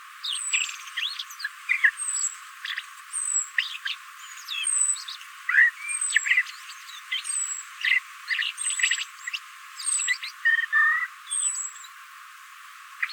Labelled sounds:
Common Blackbird (Turdus merula)
- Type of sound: subsong